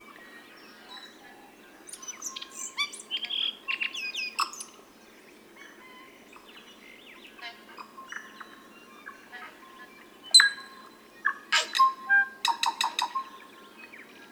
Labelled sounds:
Tui (Prosthemadera novaeseelandiae)
- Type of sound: song
- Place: Blue Lakes Holiday Park, Rotorua District, Bay of Plenty, New Zealand
- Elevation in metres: 440
- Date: 2023-12-16 05:30
- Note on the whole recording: Blue Lakes Rotorua dialect variation